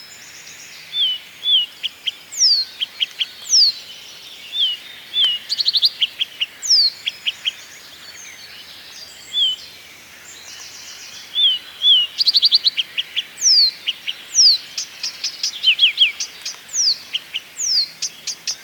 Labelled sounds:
Blyth's Reed Warbler (Acrocephalus dumetorum)
- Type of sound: song